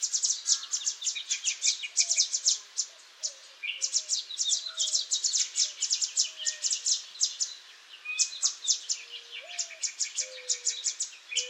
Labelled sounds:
American Yellow Warbler (Setophaga aestiva)
- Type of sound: call